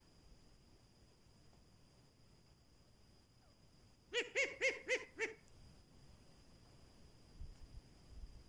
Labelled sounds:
Short-eared Owl (Asio flammeus)
- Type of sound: call
- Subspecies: galapagoensis
- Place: Galápagos, San Cristóbal, Rancho "La cañada", Ecuador
- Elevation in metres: 260
- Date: 2022-08-04 20:00